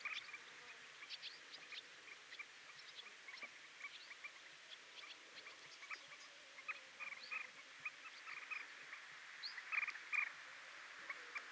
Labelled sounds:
Pallas's Sandgrouse (Syrrhaptes paradoxus)
- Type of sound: flight call
- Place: Zavkhan, Uvs, Mongolia
- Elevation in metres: 1100
- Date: 2022-09-05 18:30